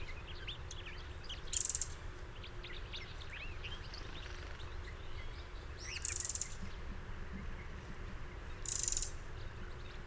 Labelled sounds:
Red Crossbill (Loxia curvirostra)
- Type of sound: call